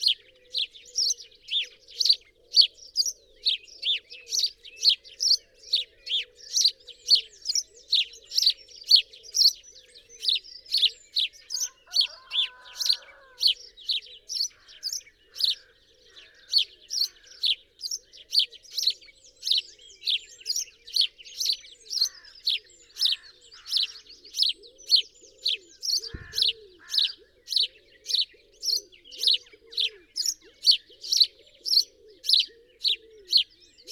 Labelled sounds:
House Sparrow (Passer domesticus)
- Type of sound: song
- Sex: female, male
- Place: Ryedale District (near Helperthorpe), North Yorkshire, England, United Kingdom
- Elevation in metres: 80
- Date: 2013-06-19 04:53
- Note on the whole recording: House sparrow soundscape ... not filtered ... pair of open lavalier mics on fishing landing net pole ... and chickens